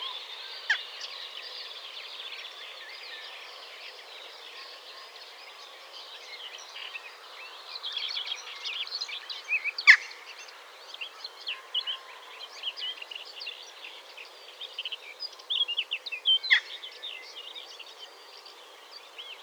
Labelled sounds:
Western Jackdaw (Coloeus monedula)
- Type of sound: call, flight call, short calls, single bird
- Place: Davron, Yvelines, Île-de-France, France
- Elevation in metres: 110
- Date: 2020-05-02 07:00